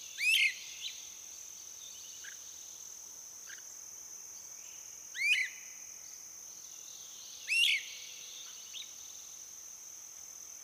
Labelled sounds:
Great Crested Flycatcher (Myiarchus crinitus)
- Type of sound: dawn song